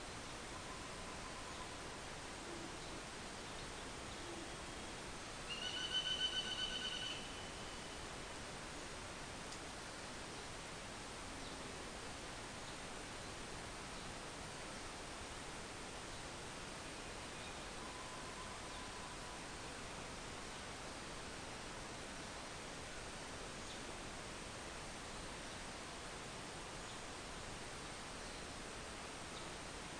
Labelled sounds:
Rufous Woodpecker (Micropternus brachyurus)
- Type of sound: alarm call, call
- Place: Wangdue Phodrang, Bhutan
- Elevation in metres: 1300
- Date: 2017-04-04 21:30
- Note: This recording came from a Static-Sensor placed at a site near Ada Lake, Lomtshokha, Tsirang, Bhutan (precise co-ords currently unavailable) Not Filtered Probable Rufous Woodpecker